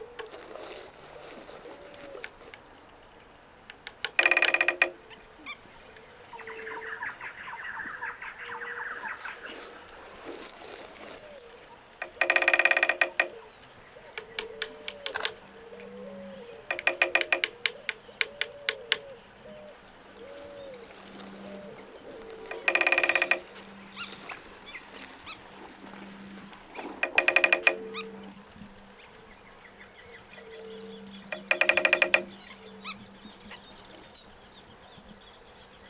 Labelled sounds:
White-fronted Woodpecker (Melanerpes cactorum)